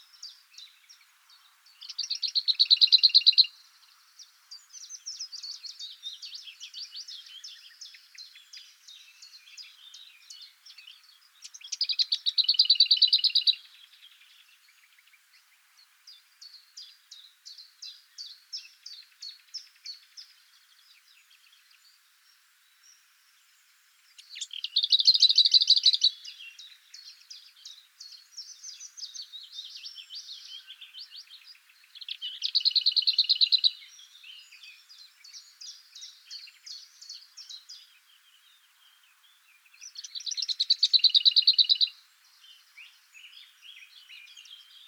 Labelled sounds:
Lesser Whitethroat (Curruca curruca)
- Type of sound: song